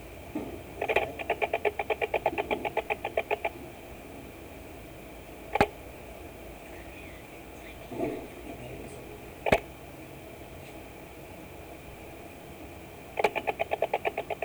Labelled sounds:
Poecilimon martinae